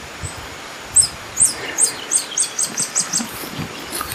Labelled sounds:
Reddish Hermit (Phaethornis ruber)
- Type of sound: song
- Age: adult
- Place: ESEC de Murici, Murici-AL, Alagoas, Brazil
- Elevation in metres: 600
- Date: 2022-01-11 6:17